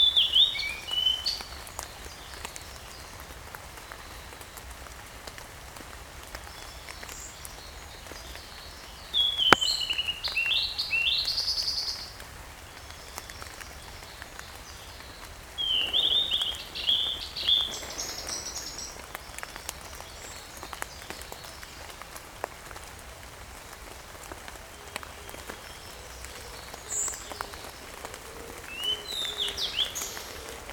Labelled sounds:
Blue-and-white Flycatcher (Cyanoptila cyanomelana)
- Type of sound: song